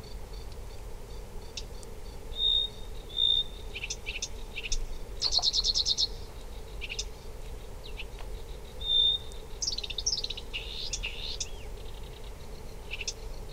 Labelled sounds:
Blyth's Reed Warbler (Acrocephalus dumetorum)